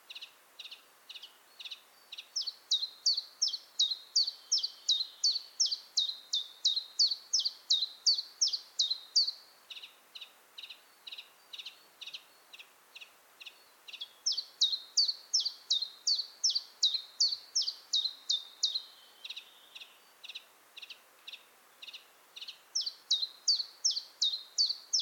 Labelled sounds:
Common Chiffchaff (Phylloscopus collybita)
- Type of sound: song